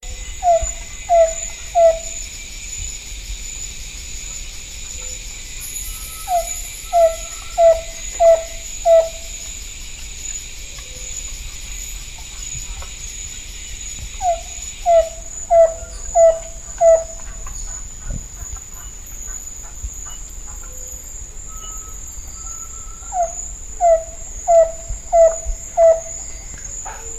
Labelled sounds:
White-lored Antpitta (Hylopezus fulviventris)
- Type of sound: song
- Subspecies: fulviventris
- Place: Sani Lodge, Sucumbíos, Ecuador
- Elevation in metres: 240
- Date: 2015-03-05 10:00